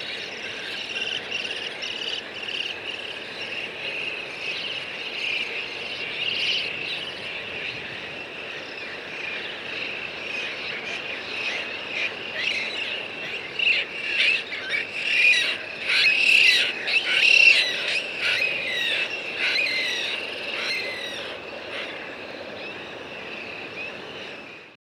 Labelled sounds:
Cassin's Auklet (Ptychoramphus aleuticus)
- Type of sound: song